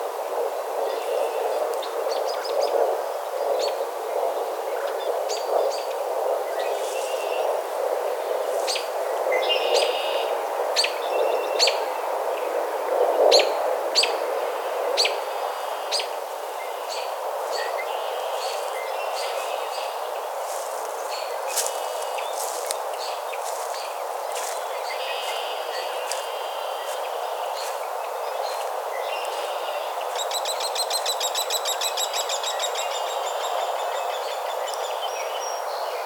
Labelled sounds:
Hairy Woodpecker (Leuconotopicus villosus)
- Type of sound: call
- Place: Hawk Rise Sanctuary (near Linden), Union County, New Jersey, United States
- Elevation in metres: 0
- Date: 2020-03-09 07:30